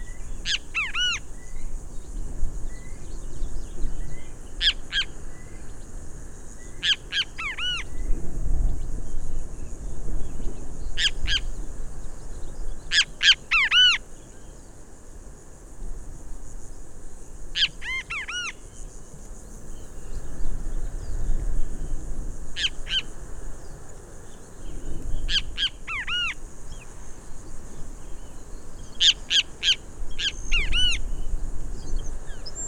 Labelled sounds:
Great Kiskadee (Pitangus sulphuratus)
- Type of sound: call